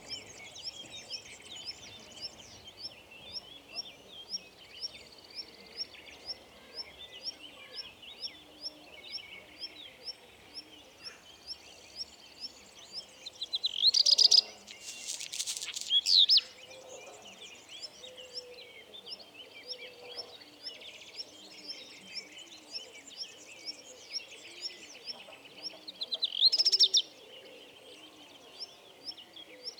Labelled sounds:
Black Redstart (Phoenicurus ochruros)
- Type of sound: song